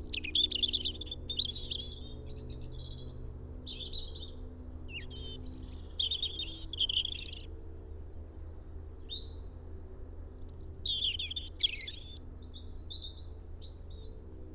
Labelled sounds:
European Robin (Erithacus rubecula)
- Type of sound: song